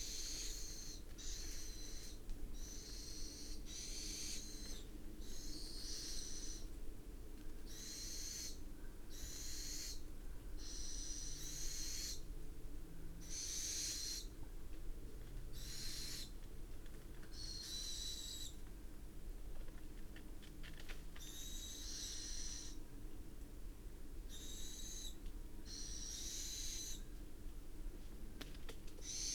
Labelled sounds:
Little Owl (Athene noctua)
- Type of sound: call